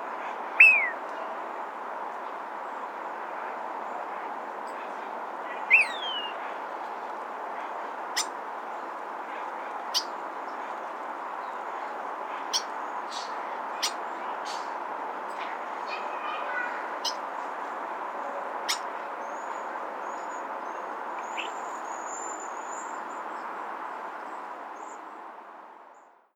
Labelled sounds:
Common Starling (Sturnus vulgaris)